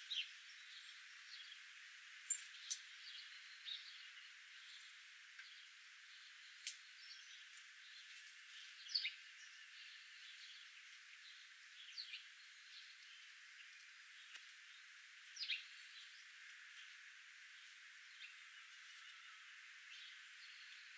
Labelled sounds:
Eurasian Treecreeper (Certhia familiaris)